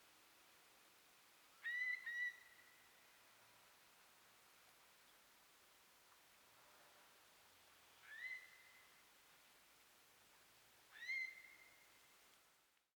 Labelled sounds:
Eurasian Curlew (Numenius arquata)
- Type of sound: flight call
- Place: Akcja Siemianowka Bird Ringing Station (near Siemianowka), Podlaskie Voivodeship, Poland
- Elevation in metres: 150
- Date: 2021-08-20 12:03
- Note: ZOOM H1n hpf 2000 6dB